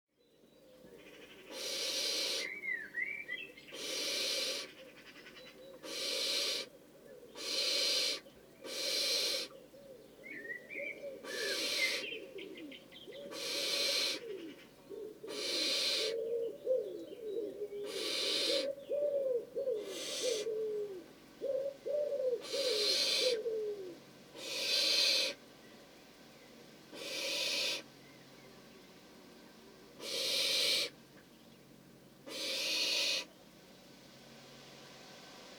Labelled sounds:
Western Barn Owl (Tyto alba)
- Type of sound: begging call
- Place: North Norfolk District (near Holt), Norfolk, England, United Kingdom
- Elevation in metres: 60
- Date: 2014-06-02 00:00
- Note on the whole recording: The equipment is deployed in the evening and retrieved in the morning. Recording has been made throughout the night and then cut together. I was 5 chicks in the nestbox. The birds have been seen from the place of safety